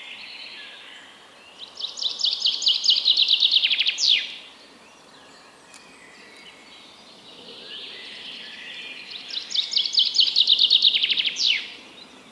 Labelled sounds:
Common Chaffinch (Fringilla coelebs)
- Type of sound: song